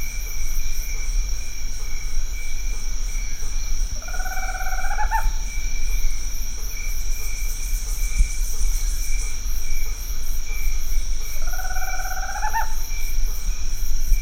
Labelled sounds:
Tropical Screech Owl (Megascops choliba)
- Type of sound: song